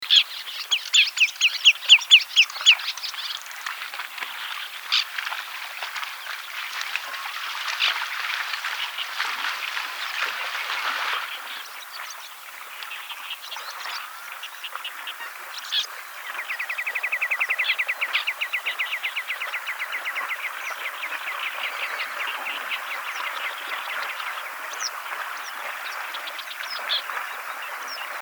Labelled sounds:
Marsh Sandpiper (Tringa stagnatilis)
- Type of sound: call, alarm calls?
- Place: Bayan Nuur, Mongolia
- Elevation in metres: 950
- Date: 2017-06-03 12:16